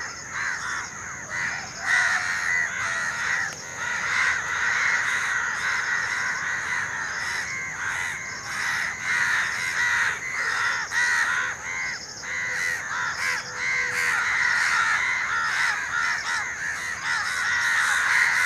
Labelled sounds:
House Crow (Corvus splendens)
- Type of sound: flight call